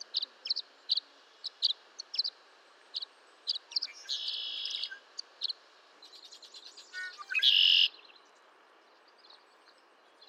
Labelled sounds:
Red-winged Blackbird (Agelaius phoeniceus)